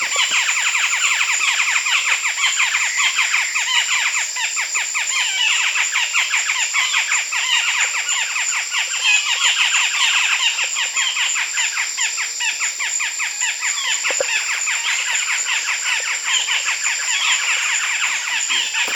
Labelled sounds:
Biak Paradise Kingfisher (Tanysiptera riedelii)
- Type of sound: song
- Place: Biak, Indonesia
- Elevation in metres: 70
- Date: 2019-08-21 16:02